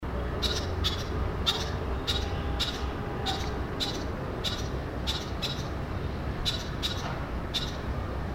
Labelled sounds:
Velasquez's Woodpecker (Melanerpes santacruzi)
- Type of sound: call
- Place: Colonia Lomas del Toncontin, Tegucigalpa, Francisco Morazán, Honduras
- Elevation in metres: 1000
- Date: 2015-11-04 17:00